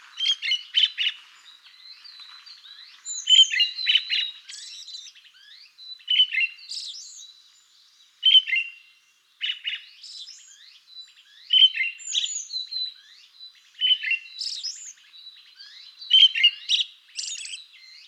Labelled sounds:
Brown-headed Thrush (Turdus chrysolaus)
- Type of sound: song